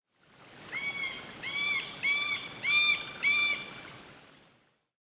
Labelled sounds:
Middle Spotted Woodpecker (Dendrocoptes medius)
- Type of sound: song
- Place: Castelnau-de-Montmiral, Tarn, Occitanie, France
- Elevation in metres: 380
- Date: 2023-03-18 13:40